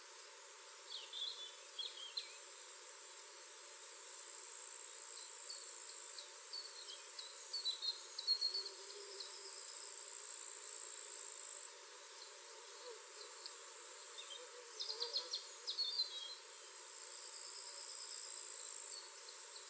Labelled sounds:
European Robin (Erithacus rubecula)
- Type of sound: song